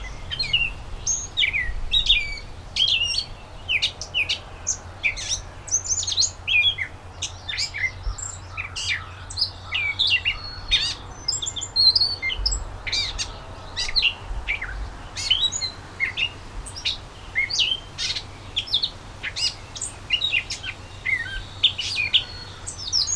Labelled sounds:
Grey Catbird (Dumetella carolinensis)
- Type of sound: song
- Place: Milbridge, Washington County, Maine, United States
- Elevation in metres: 10
- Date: 2017-06-08 5:45
- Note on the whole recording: Natural vocalization, windy morning just behind the dock in a small wooded brushy lot. Bird was singing from inside a willow type bush about 3 feet up